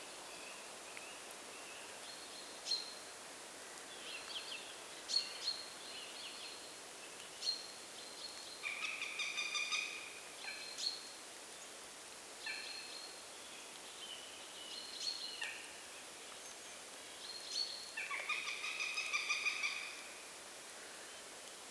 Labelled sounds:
Northern Goshawk (Accipiter gentilis)
- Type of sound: song